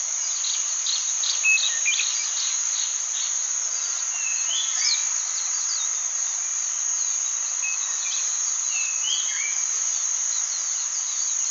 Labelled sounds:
Western Meadowlark (Sturnella neglecta)
- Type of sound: call, song
- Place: Hanalei NWR, Kauai County, Hawaii, United States
- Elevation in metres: 10
- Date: 2019-10-09 12:54